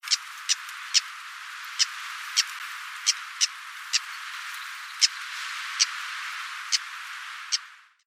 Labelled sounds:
Marmora's Warbler (Curruca sarda)
- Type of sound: call
- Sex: male
- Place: Vivario, Haute-Corse, Corse, France
- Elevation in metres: 750
- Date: 2015-05-07 17:00